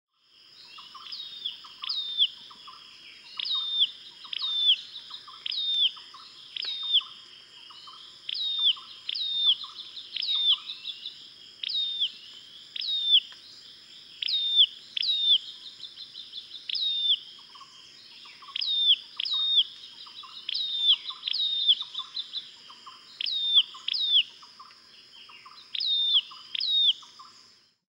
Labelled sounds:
Dark-necked Tailorbird (Orthotomus atrogularis)